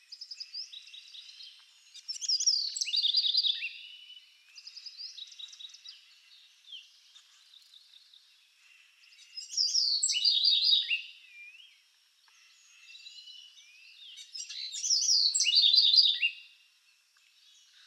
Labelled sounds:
House Wren (Troglodytes aedon)
- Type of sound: song